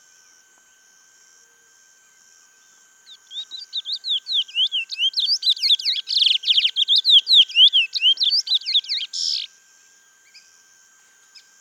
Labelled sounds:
Chestnut-bellied Seed Finch (Sporophila angolensis)